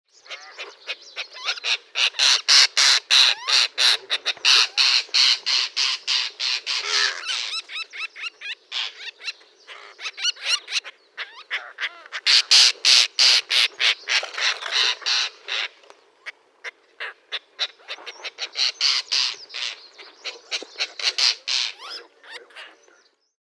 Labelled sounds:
Lilac-breasted Roller (Coracias caudatus)
- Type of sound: call
- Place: Engikaret Lark plains woodland edge, Arusha, Tanzania
- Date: 2019-10-30 10:30
- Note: Chasing Greater Kestrels